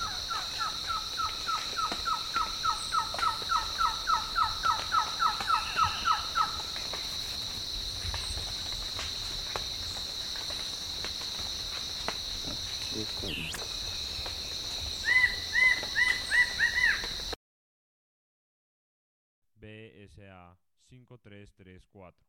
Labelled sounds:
Mouse-colored Antshrike (Thamnophilus murinus)